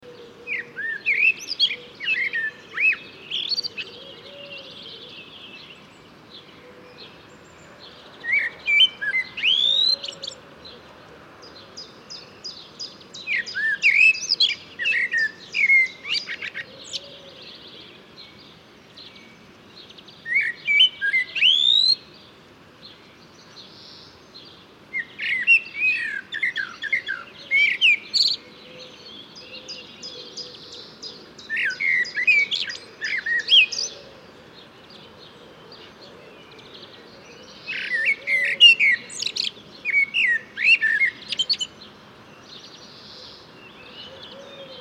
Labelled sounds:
Common Blackbird (Turdus merula)
- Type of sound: song
- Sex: male
- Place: Til-Châtel, Côte-d'Or, Burgundy, France
- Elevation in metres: 260
- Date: 2017-04-28 20:00